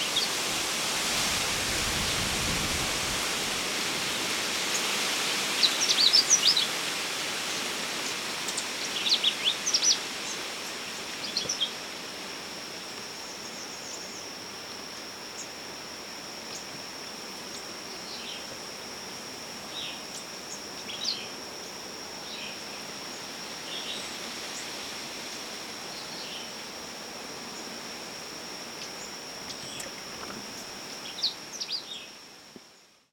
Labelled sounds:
Canada Warbler (Cardellina canadensis)
- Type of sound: song